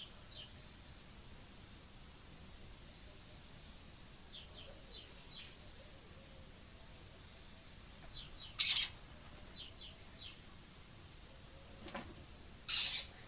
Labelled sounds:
Lesser Kestrel (Falco naumanni)